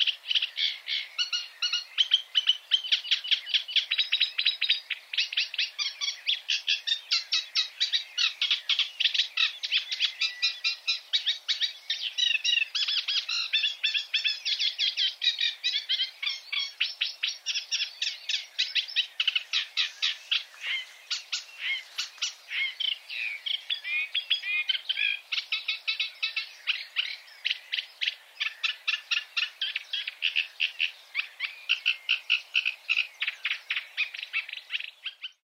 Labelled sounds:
Eurasian Reed Warbler (Acrocephalus scirpaceus)
- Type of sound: song